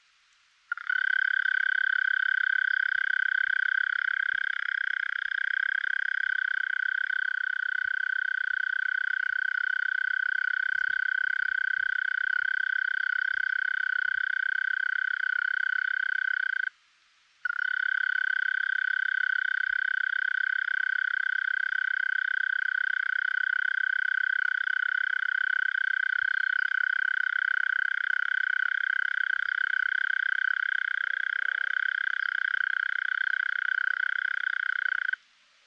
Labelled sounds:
European mole cricket (Gryllotalpa gryllotalpa)
- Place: Mainz-Bingen (near Dalheim), Rhineland-Palatinate, Germany
- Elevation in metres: 130
- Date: 2023-05-23 20:30